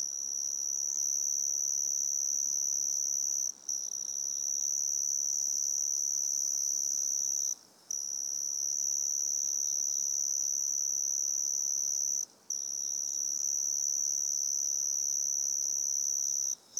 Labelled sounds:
Polionemobius taprobanense
- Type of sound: calling song